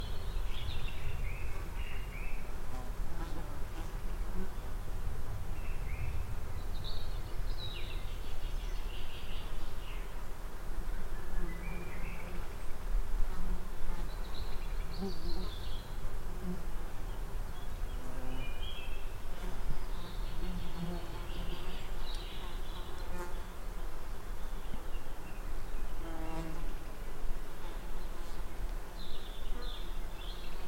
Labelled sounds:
Hazel Grouse (Tetrastes bonasia)
- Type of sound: call, female calls young
- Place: Gmina Rymanów, krośnieński, Województwo podkarpackie, Poland
- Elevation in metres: 650
- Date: 2018-06-01 17:00